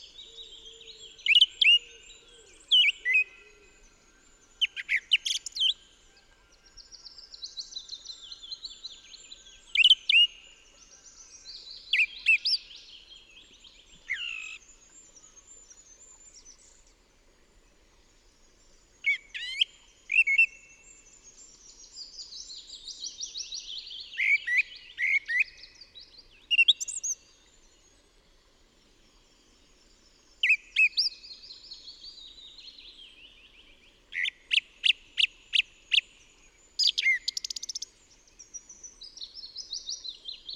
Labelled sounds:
Mistle Thrush (Turdus viscivorus)
- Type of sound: song